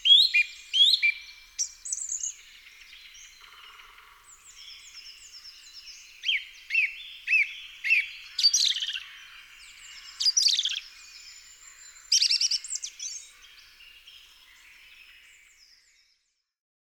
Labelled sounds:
Song Thrush (Turdus philomelos)
- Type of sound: song